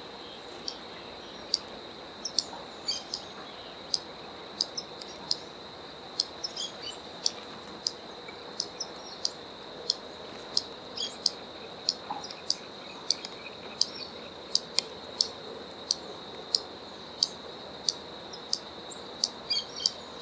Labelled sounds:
Wedge-tailed Grass Finch (Emberizoides herbicola)
- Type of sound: call